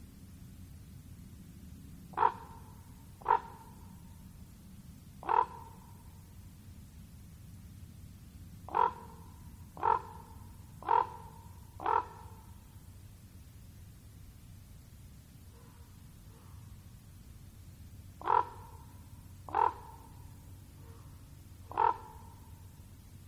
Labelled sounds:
Northern Raven (Corvus corax)
- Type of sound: call